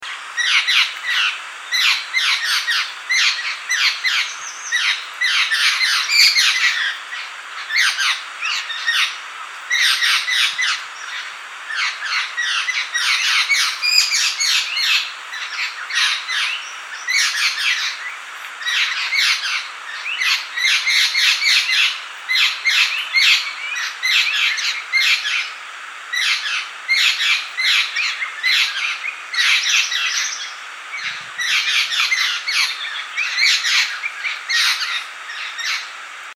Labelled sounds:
Orange-billed Babbler (Argya rufescens)
- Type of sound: call
- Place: Sinharaja NP, Ratnapura, Sri Lanka
- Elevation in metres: 500
- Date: 2014-12-14